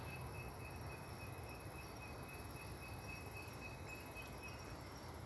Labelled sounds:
Eastern Yellow Robin (Eopsaltria australis)
- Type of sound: song
- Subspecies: chrysorrhos
- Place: Aspley, Brisbane City, Queensland, Australia
- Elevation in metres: 30
- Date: 2019-10-14 06:03